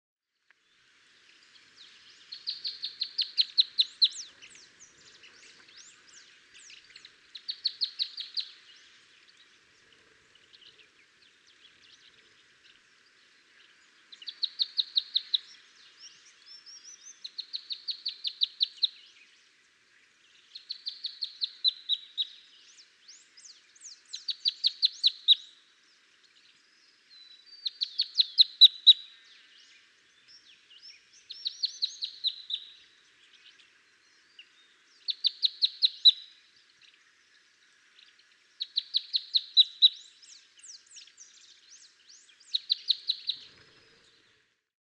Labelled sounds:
Chaco Earthcreeper (Tarphonomus certhioides)
- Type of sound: song
- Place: North-east of Taco Pozo, Chaco, Argentina
- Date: 2013-10-23 09:00